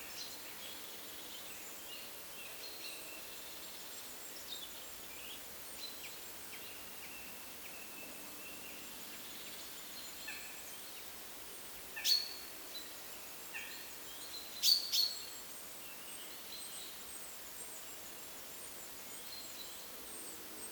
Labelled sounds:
Northern Goshawk (Accipiter gentilis)